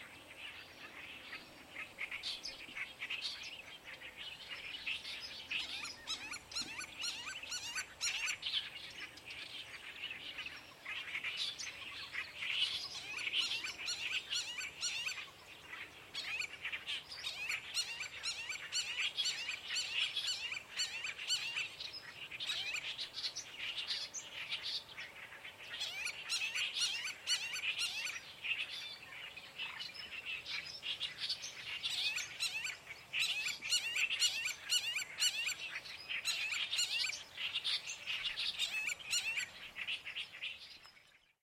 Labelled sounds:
White-tailed Lapwing (Vanellus leucurus)